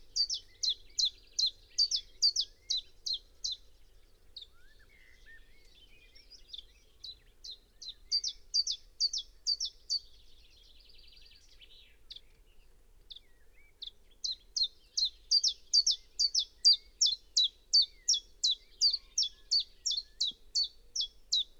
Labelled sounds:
Common Chiffchaff (Phylloscopus collybita)
- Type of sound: song